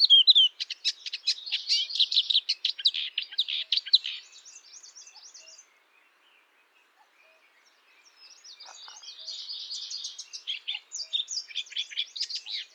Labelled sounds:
Blunt-winged Warbler (Acrocephalus concinens)
- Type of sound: song